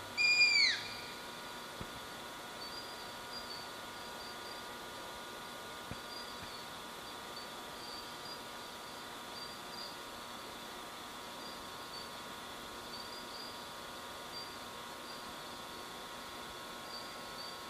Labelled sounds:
Striped Owl (Pseudoscops clamator)
- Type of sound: CALL